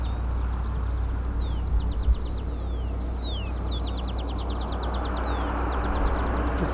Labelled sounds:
Curve-billed Tinamou (Nothoprocta curvirostris)
- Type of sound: song
- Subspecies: curvirostris
- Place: San Antonio (Hacienda Tanlahua), Metropolitan District of Quito, Pichincha, Ecuador
- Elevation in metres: 2400
- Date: 2023-05-18 18:12